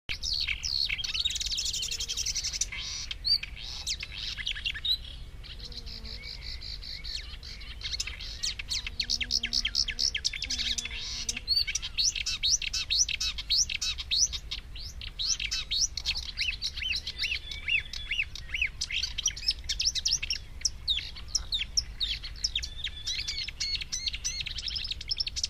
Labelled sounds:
Marsh Warbler (Acrocephalus palustris)
- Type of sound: song
- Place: Oder-Spree (near Storkow (Mark)), Brandenburg, Germany
- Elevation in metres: 30
- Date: 2016-05-21 04:20